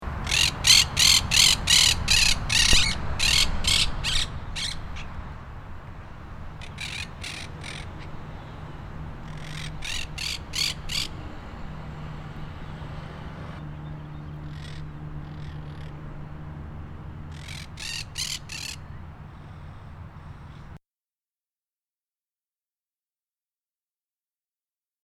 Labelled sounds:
Monk Parakeet (Myiopsitta monachus)
- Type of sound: song
- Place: Mx, Distrito Federal, Xochimilco, Mexico
- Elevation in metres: 2300
- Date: 2010-06-22
- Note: feral bird, very close of mexico city freeway, so lot of car noise in background